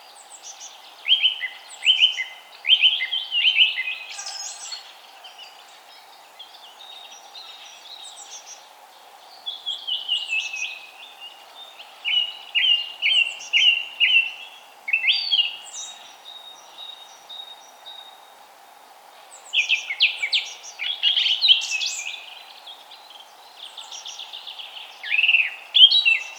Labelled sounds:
Song Thrush (Turdus philomelos)
- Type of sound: song
- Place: Sovetskiy (near Nizhnij Novgorod), Nizhny Novgorod Urban Okrug, Nizhegorodskaya oblast', Russian Federation
- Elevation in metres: 150
- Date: 2020-05-02 10:17